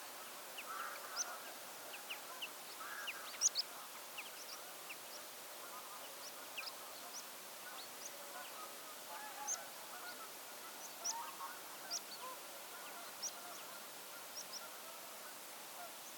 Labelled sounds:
Meadow Pipit (Anthus pratensis)
- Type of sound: flight call
- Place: Kalmthout, Antwerpen, Vlaanderen, Belgium
- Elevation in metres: 20
- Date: 2018-10-05 00:00